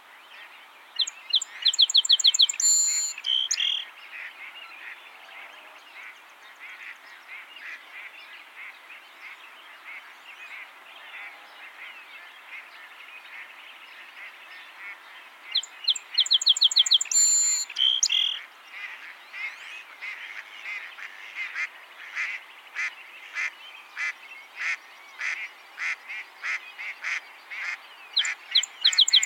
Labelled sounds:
Song Sparrow (Melospiza melodia)
- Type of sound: song